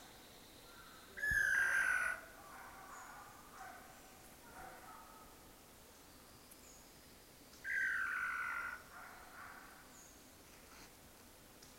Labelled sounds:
Giant Antshrike (Batara cinerea)
- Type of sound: call
- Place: Parque Provincial Cruce Caballero, San Pedro, Misiones, Argentina
- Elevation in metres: 615
- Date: 2012-05-19 07:31